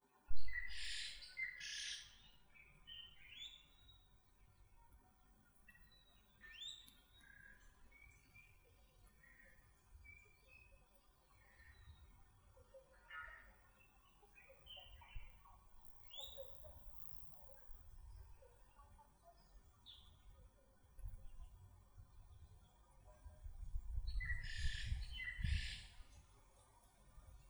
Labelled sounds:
Red-billed Blue Magpie (Urocissa erythroryncha)
- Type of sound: call
- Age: adult
- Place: Xia Men Shi, Fujian, China
- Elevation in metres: 140
- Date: 2023-04-27 11:34